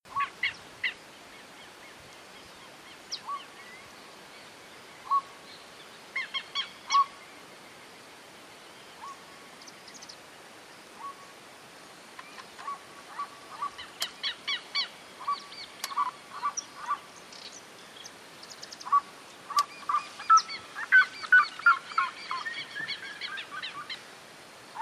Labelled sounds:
Red-legged Seriema (Cariama cristata)
- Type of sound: call
- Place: Doctor Manuel Belgrano, Jujuy, Argentina
- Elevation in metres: 1500
- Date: 2015-03-31 11:00